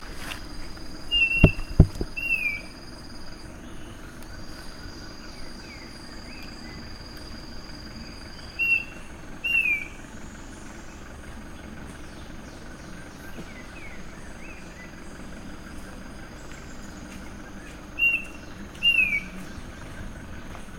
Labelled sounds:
Chestnut-backed Antbird (Poliocrania exsul)
- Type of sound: song
- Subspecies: maculifer
- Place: Reserva Buenaventura (eastern access track), Piñas, El Oro, Ecuador
- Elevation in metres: 750
- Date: 2020-02-12 08:21